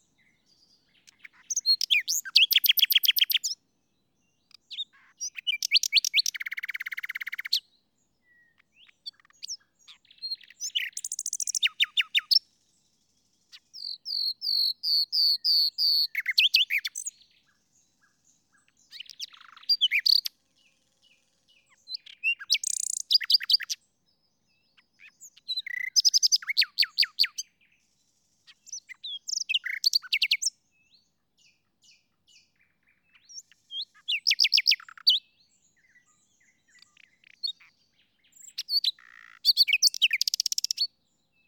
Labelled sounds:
Common Nightingale (Luscinia megarhynchos)
- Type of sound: song